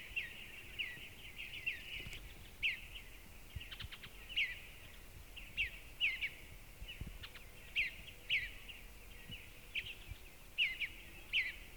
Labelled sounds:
Western Bluebird (Sialia mexicana)